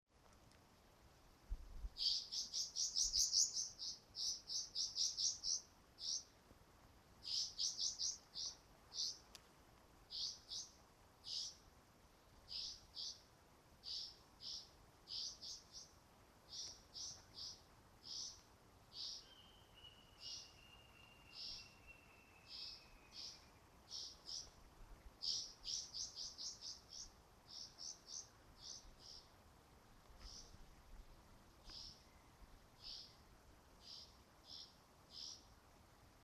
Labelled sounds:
Spotted Forktail (Enicurus maculatus)
- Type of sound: alarm call
- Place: Westnar Forest, Lava, West Bengal, India
- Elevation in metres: 1800
- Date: 2015-12-25 10:30
- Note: The bird was startled, but instead of disappearing into the forest, it stayed in the same place and called from an exposed position